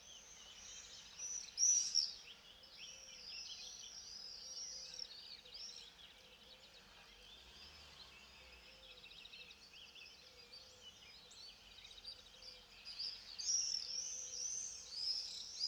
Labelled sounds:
Common Swift (Apus apus)
- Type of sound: flight call